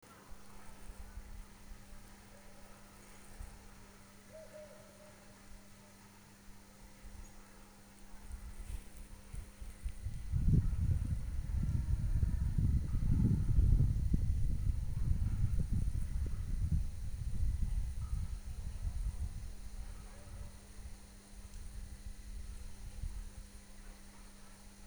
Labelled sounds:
Himalayan Owl (Strix nivicolum)
- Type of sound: call
- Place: Bao Shan Shi, Yun Nan Sheng, China
- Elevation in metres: 1600
- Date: 2023-01-26 21:44